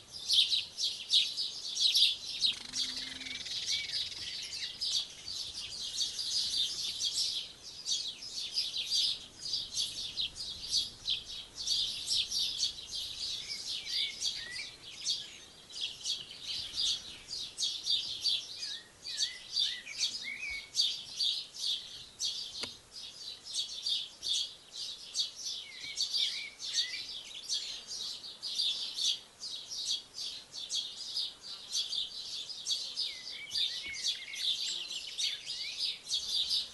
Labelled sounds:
House Sparrow (Passer domesticus)